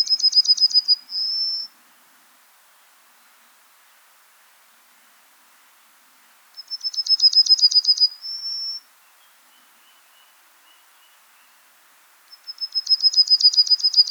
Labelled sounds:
Yellowhammer (Emberiza citrinella)
- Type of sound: song